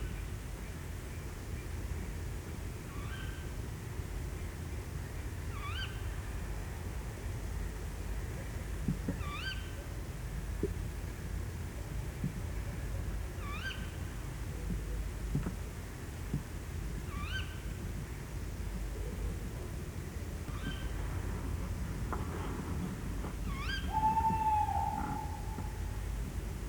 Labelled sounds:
Tawny Owl (Strix aluco)